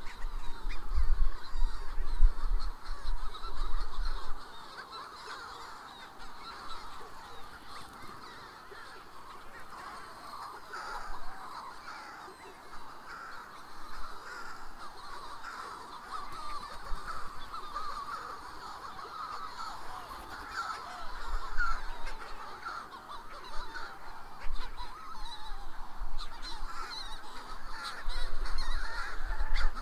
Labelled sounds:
Manx Shearwater (Puffinus puffinus)